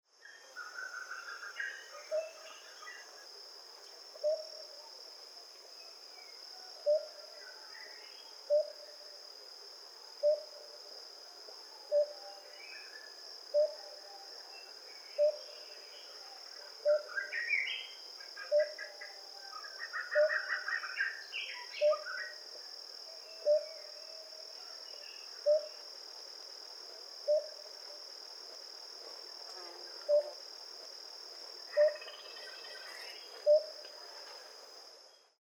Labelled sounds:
Yellow-billed Barbet (Trachyphonus purpuratus)
- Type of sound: song
- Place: Sempaya, Semuliki National Park, Bundibugyo, Western Region, Uganda
- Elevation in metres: 700
- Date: 2015-03-08 08:18
- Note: One complete phrase from a long song (see XC284263). Habitat: secondary evergreen forest